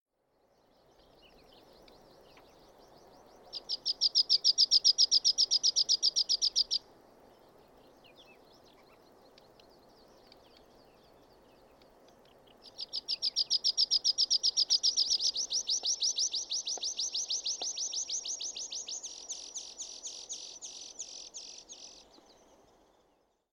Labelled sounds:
Water Pipit (Anthus spinoletta)
- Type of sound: song
- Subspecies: spinoletta
- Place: Passo Gardena, Trentino-Alto Adige, Italy
- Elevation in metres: 2200
- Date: 2022-06-23 06:00